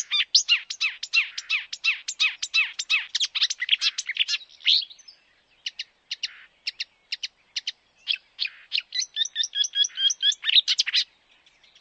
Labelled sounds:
Marsh Warbler (Acrocephalus palustris)